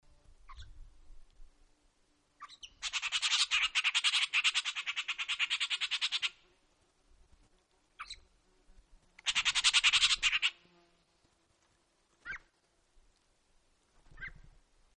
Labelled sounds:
Canada Jay (Perisoreus canadensis)
- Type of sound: call
- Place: McKinley River, Alaska, United States
- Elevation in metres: 276
- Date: 2012-08-16
- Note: a cluster of varied calls